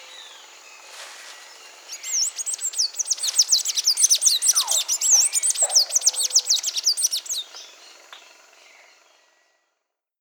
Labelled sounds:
Palm Tanager (Thraupis palmarum)
- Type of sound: song
- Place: Reserva Natural Palmarí, Rio Javarí, AM, Brazil
- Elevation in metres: 80
- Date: 2018-10-14 07:30